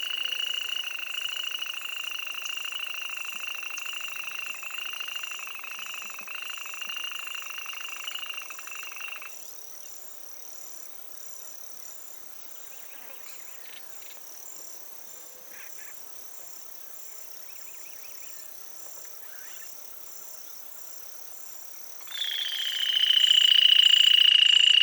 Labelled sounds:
Russet-crowned Crake (Rufirallus viridis)
- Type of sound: song